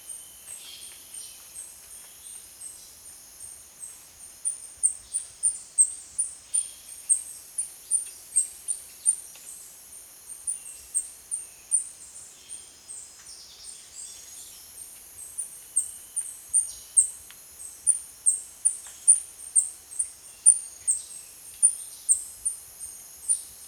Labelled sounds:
Tooth-billed Hummingbird (Androdon aequatorialis)
- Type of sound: song